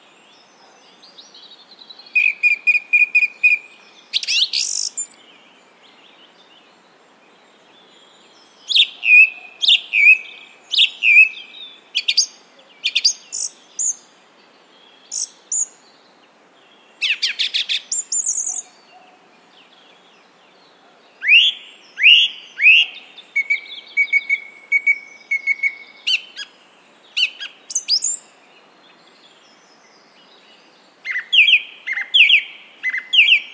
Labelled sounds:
Song Thrush (Turdus philomelos)
- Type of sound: song